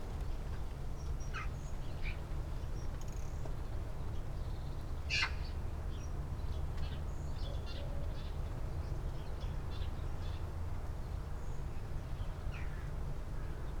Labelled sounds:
Eurasian Magpie (Pica pica)
- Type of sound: call
- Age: adult
- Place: Ryedale District, (near Helperthorpe), North Yorkshire, England, United Kingdom
- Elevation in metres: 80
- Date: 2020-01-05 09:07
- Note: Magpie call ... SASS ... not filtered ... background noise ... one call ... taken from extended recording